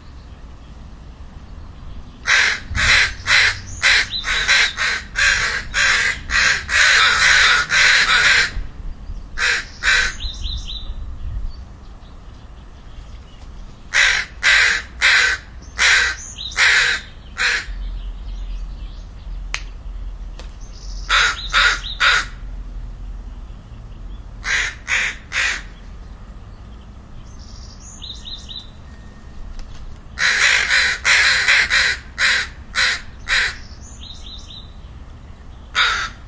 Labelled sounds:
American Crow (Corvus brachyrhynchos)
- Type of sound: call